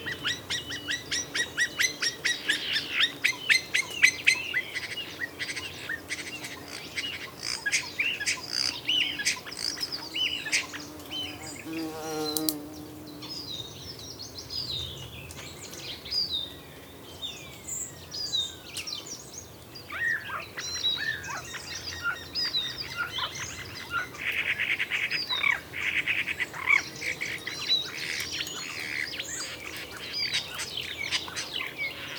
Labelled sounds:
Common Starling (Sturnus vulgaris)
- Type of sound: imitation, song
- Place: Helgøya, Ringsaker, Hedmark, Norway
- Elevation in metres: 280
- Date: 2023-05-18 13:23